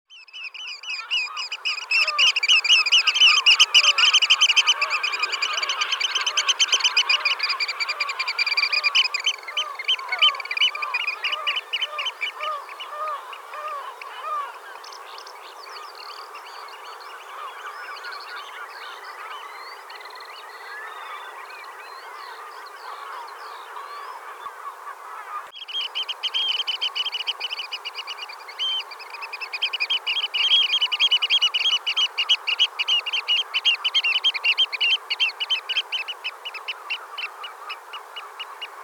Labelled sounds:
Eurasian Oystercatcher (Haematopus ostralegus)
- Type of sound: call
- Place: Skomer, United Kingdom
- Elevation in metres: 0
- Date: 1983-04-27
- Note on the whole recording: from:"Some Skomer sounds", 2004, Rombout de Wijs. In 1982 and 1983 I was a research assistant on Skomer Island for counting, observing and ringing seabirds. In my spare time I made many pictures and also recoded sounds of several birds. The main purpose was to document the state of island life at that time, also enabling me to relive my stay (to some extent) in later years. Sound recordings were made with rather primitive means, two simple microphones mounted in the "focal point" of a plastic umbrella (used as a reflector), a Sony TCS-310 stereo cassette recorder and simple headphones. Only recently I decided to make them better available and therefore digitized them. From 3.5 hours of sounds I extracted this selection for audio cd